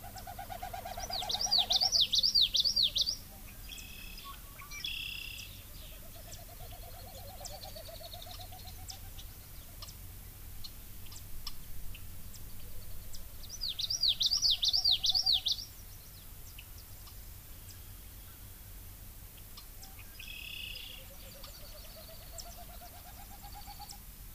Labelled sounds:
Common Yellowthroat (Geothlypis trichas)
- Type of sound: song